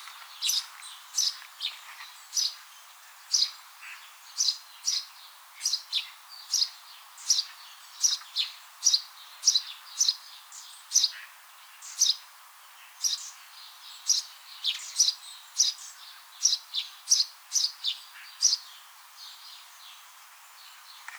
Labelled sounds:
Eurasian Tree Sparrow (Passer montanus)
- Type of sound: call
- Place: Parque de los Jesuítas, Salamanca, Castilla y León, Spain
- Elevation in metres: 800
- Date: 2023-01-22 10:00